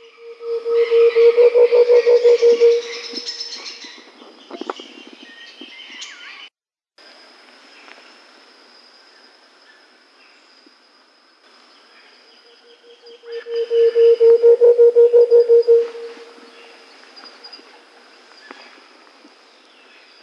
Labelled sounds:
Variegated Antpitta (Grallaria varia)
- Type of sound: song